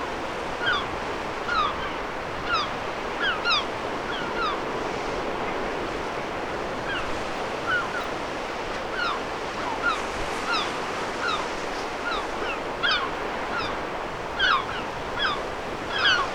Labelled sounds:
European Herring Gull (Larus argentatus)